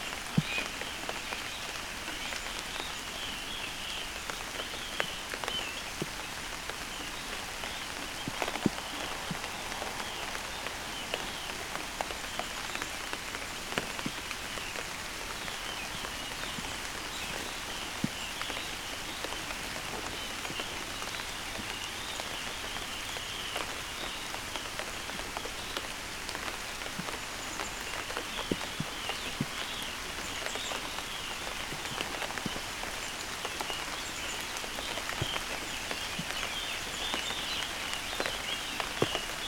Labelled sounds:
White-chinned Myzomela (Myzomela albigula)
- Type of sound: call